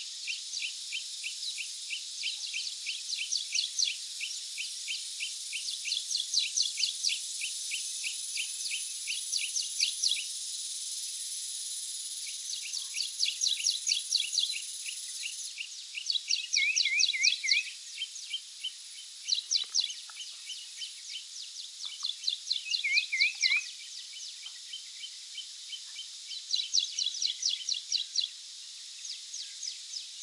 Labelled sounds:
Common Iora (Aegithina tiphia)
- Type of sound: song